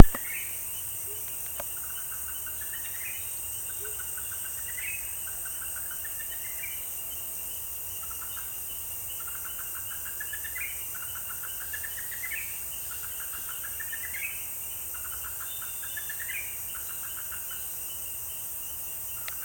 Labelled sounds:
Little Greenbul (Eurillas virens)
- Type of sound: song
- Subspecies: erythroptera
- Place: Atewa Forest, Ghana
- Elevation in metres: 600
- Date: 2021-10-30 10:30